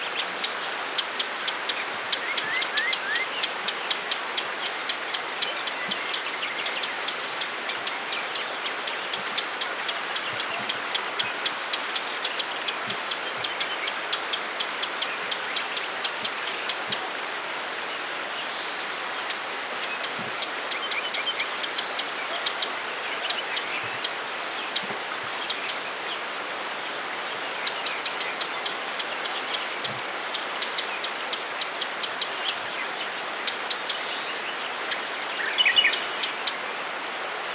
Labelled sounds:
Eastern Subalpine Warbler (Curruca cantillans)
- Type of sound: call
- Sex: male
- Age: adult
- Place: Hoya de Huesca/Plana de Uesca (near Agüero), Huesca, Aragón, Spain
- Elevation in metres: 650
- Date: 2020-06-07 21:30